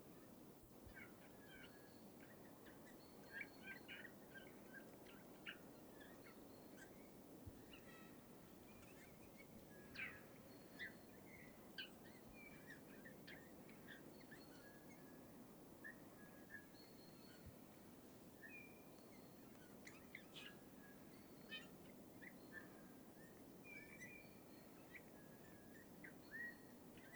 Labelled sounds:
Eurasian Bullfinch (Pyrrhula pyrrhula)
- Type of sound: song